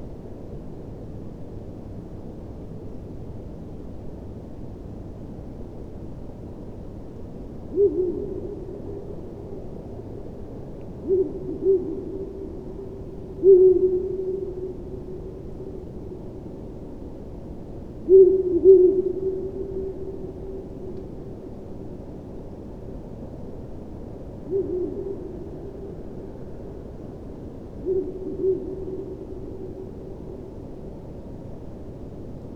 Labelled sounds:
Ural Owl (Strix uralensis)
- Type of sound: song